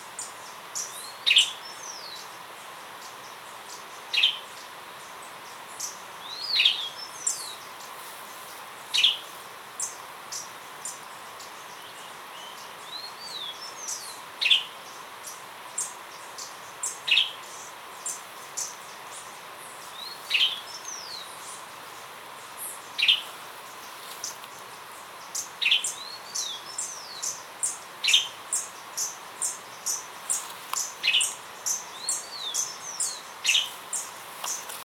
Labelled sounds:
Flame-colored Tanager (Piranga bidentata)
- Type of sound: call